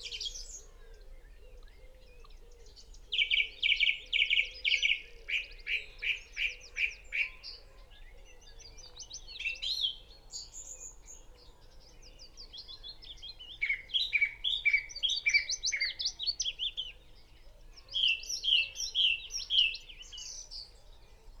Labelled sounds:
Song Thrush (Turdus philomelos)
- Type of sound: song